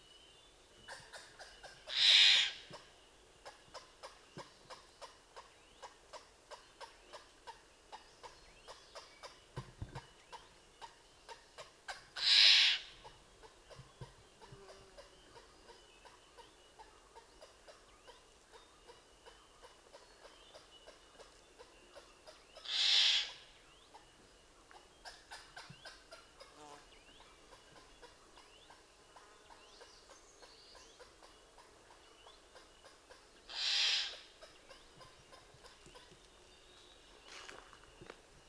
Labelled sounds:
Steller's Jay (Cyanocitta stelleri)
- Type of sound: call
- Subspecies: restricta
- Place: San Pablo Etla, San Pablo Etla, Oaxaca, Mexico
- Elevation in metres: 2300
- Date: 2023-07-01 08:21